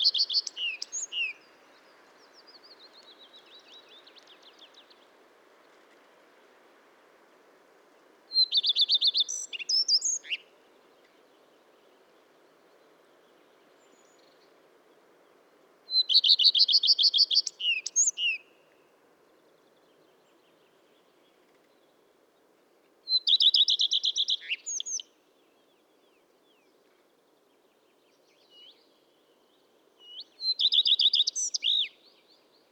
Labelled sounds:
Common Redstart (Phoenicurus phoenicurus)
- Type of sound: song